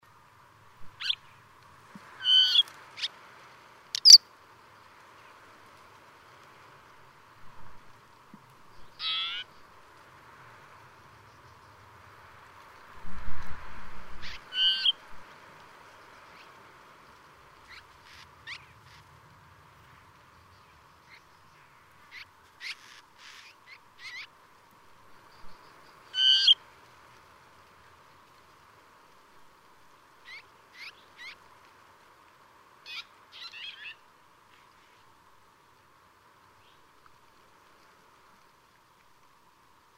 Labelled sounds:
Red-rumped Swallow (Cecropis daurica)
- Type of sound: call
- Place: Ypsonas, Limassol, Cyprus
- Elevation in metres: 220
- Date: 2013-09-02 17:00
- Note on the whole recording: Flock of birds perched on a wire. Age and sex of the birds recorded unknown. Equipment used: Telinga Pro7 Stereo Dat Mic, Sound devices 702